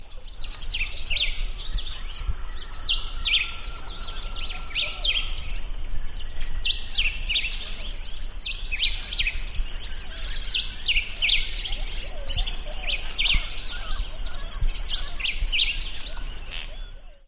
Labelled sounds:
Black-whiskered Vireo (Vireo altiloquus)
- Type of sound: song
- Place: Manaus. INPA tower on ZF-2, Brazil
- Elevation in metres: 50
- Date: 2014-02-07 08:15
- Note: This is the first time I've ever heard this species anywhere, let alone in Amazonia, where it's a very low-density winterer that I see probably once every 2 or 3 years in situations much like this one, but previously always silent. As the mixed species canopy flock approached the tower, I heard this unfamiliar vireo-like song that I recorded and then played back. I detected no clear response to playback and the vocalizing had stopped even before I began to play. However, several minutes later a V. altiloquus appeared in the crown of a 30+m emergent tree (Goupia glabra) next to the tower and persisted there long enough for me to collect it. The specimen is deposited at the INPA collection here in Manaus. I cannot be sure the individual I collected was the same bird that sang, and I base the ID of this cut on its similarity to the others here on XC. However, I'm guessing it is all the same bird. The habitat, then, is canopy of primary terra firme forest. The original recording is in wav format and is only slightly longer, with more background species at the end that were trimmed off in this cut. It began softly and grows louder when I increased the recording level; however, in this cut i boosted the level at the start to keep it roughly even throughout